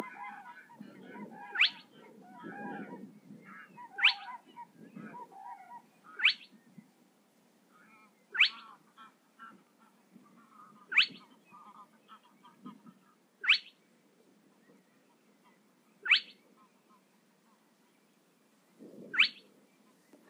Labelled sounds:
Spotted Crake (Porzana porzana)
- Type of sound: song
- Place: Oder-Spree (near Storkow (Mark)), Brandenburg, Germany
- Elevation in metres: 40
- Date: 2021-04-09 05:34